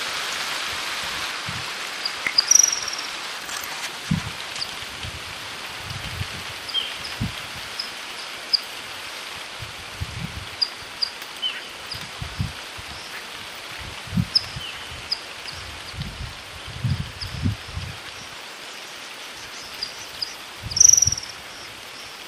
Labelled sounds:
White-throated Kingbird (Tyrannus albogularis)
- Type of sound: song
- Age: adult
- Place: Pirenópolis, GO, Brazil
- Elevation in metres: 850
- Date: 2019-11-07 9:17